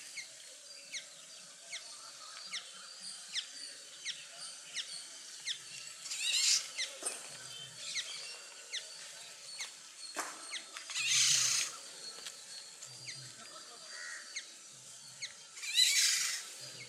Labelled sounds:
Indian Golden Oriole (Oriolus kundoo)